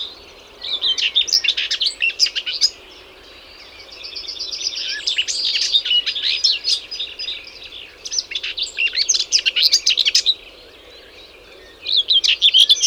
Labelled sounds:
Common Whitethroat (Curruca communis)
- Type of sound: song